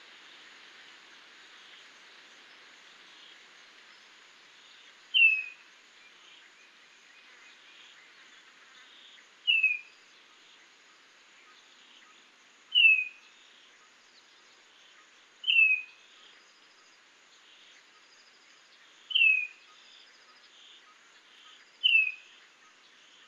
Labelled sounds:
Fülleborn's Longclaw (Macronyx fuelleborni)
- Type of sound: song